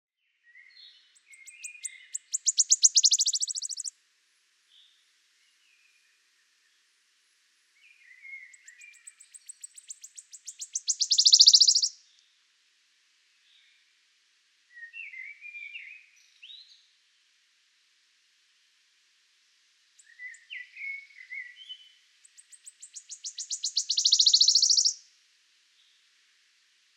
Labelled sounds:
Wood Warbler (Phylloscopus sibilatrix)
- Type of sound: song
- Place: Półwysep Helski, Poland
- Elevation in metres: 0
- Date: 2020-06-12 18:00